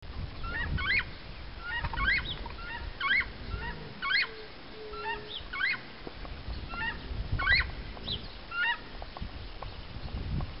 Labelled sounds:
Southern Screamer (Chauna torquata)
- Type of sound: duet, song
- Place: Estância Santa Maria - Jaguarão, Rio Grande do Sul, Brazil
- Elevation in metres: 25
- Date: 2006-09-16 13:02